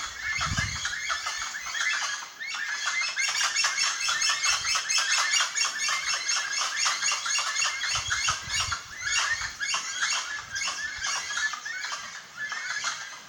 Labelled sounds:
Grey-headed Chachalaca (Ortalis cinereiceps)
- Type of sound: alarm call